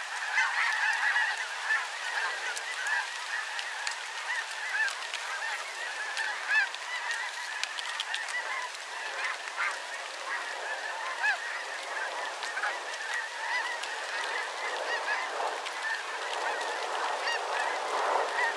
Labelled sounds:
Snow Goose (Anser caerulescens)
- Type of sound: call